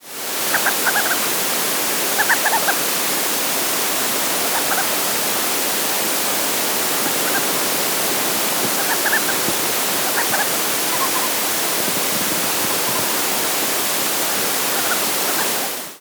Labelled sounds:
Crowned Sandgrouse (Pterocles coronatus)
- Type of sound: flight call
- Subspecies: atratus
- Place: Shahrebabak, Kerman Province, Iran
- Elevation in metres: 1700
- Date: 2019-12-06 13:30